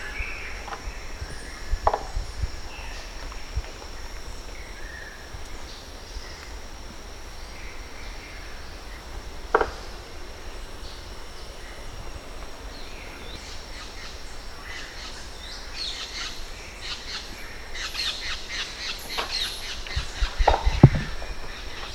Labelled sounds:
Robust Woodpecker (Campephilus robustus)
- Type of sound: drumming
- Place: Paraty, Rio de Janeiro, Brazil
- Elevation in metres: 110
- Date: 2016-12-21 07:00